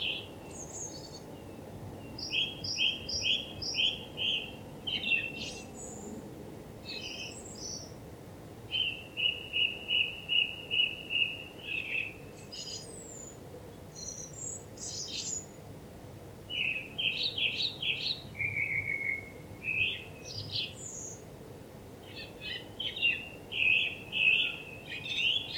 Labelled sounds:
Song Thrush (Turdus philomelos)
- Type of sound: song